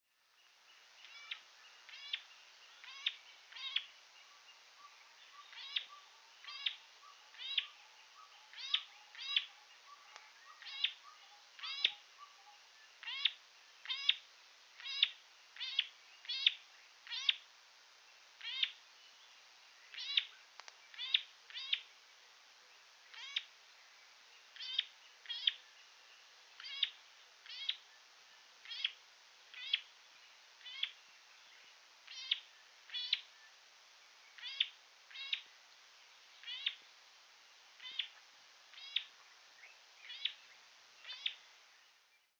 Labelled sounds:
Green-backed Camaroptera (Camaroptera brachyura)
- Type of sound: call
- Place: Ithala Game Reserve, Pongola district, KwaZulu-Natal, South Africa
- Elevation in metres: 1000
- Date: 1995-09-10 06:00
- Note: Loud, 'bleating' contact notes uttered by a single bird moving low down in a dense tangle of vegetation. Distinct bill 'snaps' can be heard just after 0:10 and just before 0:21. Original analogue recording converted to digital. Recording modified slightly, using high pass and low pass filtering, as well as slight amplification